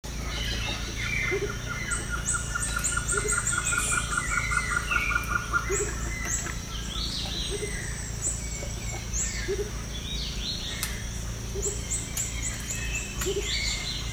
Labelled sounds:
Orange-fronted Plushcrown (Metopothrix aurantiaca)
- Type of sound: call, song
- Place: Centro de Investigación y Conservación de Río Los Amigos (CICRA), Peru
- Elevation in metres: 260
- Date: 2018-08-16 11:00